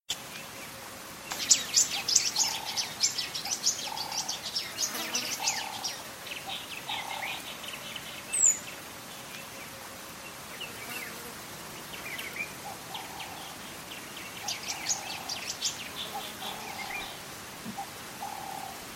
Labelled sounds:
Southern Hyliota (Hyliota australis)
- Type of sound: song
- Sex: female, male
- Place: Choma, Southern Province, Zambia
- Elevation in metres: 1400
- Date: 2016-06-29 09:00
- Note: Pair calling from canopy of mature miombo woodland